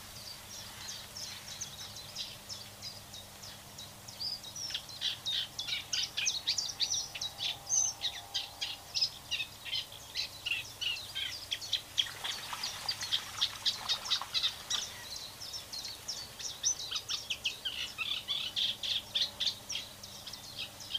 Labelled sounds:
African Reed Warbler (Acrocephalus baeticatus)
- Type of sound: song